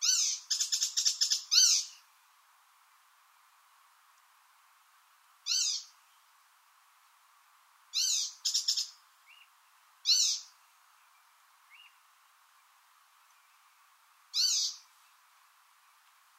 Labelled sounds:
Icterine Warbler (Hippolais icterina)
- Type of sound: song